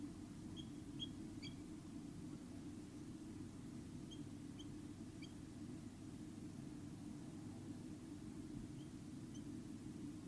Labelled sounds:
Little Grebe (Tachybaptus ruficollis)
- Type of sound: call, nocturnal flight call
- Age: adult
- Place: Ireland (near Waterford), Kilkenny, County Kilkenny, Ireland
- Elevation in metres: 40
- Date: 2021-03-17 23:58
- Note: For the original recording in full, reference XC629807. I have separated that file into two parts to emphasis the different call types within that recording. The first part of that recording has been isolated to highlight the Whimbrel/Curlew-like call (XC629808). Here, the second part of that call highlights the high-pitch calls, quite different from the Whimbrel-like rattle at the beginning of the original recording